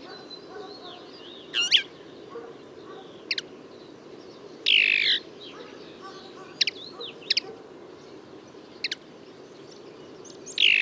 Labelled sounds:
Common Linnet (Linaria cannabina)